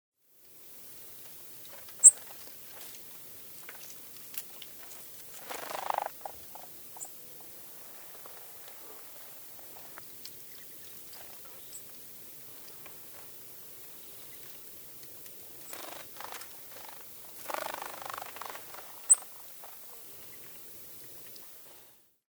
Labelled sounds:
Brewer's Sparrow (Spizella breweri)
- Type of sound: flight call
- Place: Chino Canyon access, Pima County, Arizona, United States
- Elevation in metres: 1100
- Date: 2022-02-09 09:46
- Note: two birds, one called and then took flight and called again, then a second took flight and called